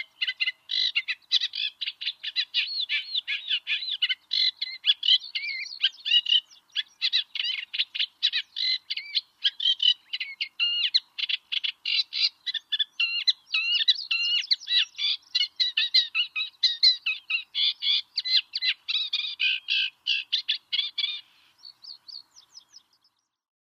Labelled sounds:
Eurasian Reed Warbler (Acrocephalus scirpaceus)
- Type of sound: song